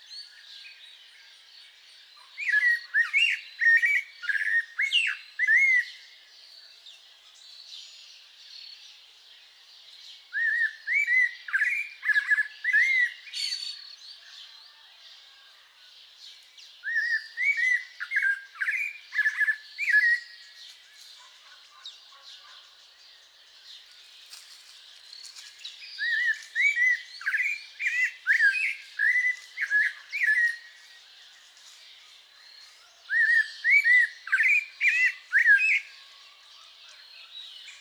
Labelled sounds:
Rufous-backed Thrush (Turdus rufopalliatus)
- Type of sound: song